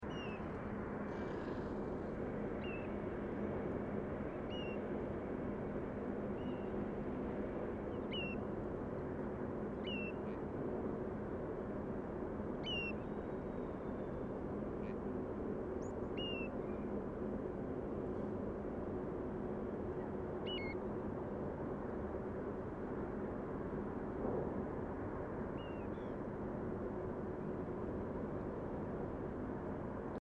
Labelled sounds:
European Golden Plover (Pluvialis apricaria)
- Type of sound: flight call
- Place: West Thurrock Marshes, Thurrock, England, United Kingdom
- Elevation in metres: 0
- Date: 2019-12-31 12:00